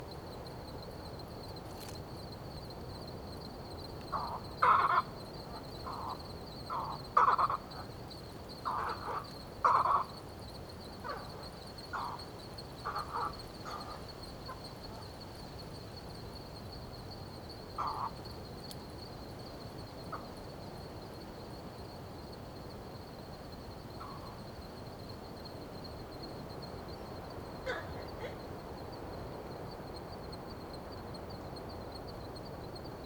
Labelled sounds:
Australian White Ibis (Threskiornis molucca)
- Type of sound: call
- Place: Meningie West, Coorong District Council, South Australia, Australia
- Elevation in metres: 10
- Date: 2022-03-12 20:00